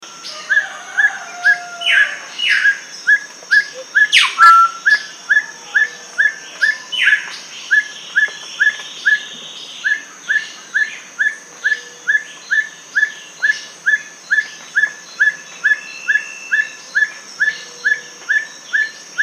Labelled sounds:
Black Bushbird (Neoctantes niger)
- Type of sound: song
- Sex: male
- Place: Carauari, State of Amazonas, Brazil
- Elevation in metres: 100
- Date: 2014-12-03 10:00